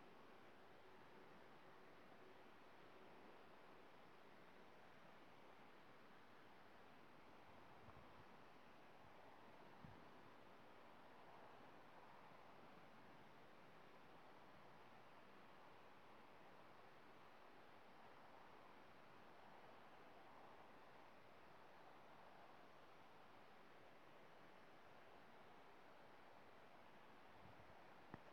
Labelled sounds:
Common Crane (Grus grus)
- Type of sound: call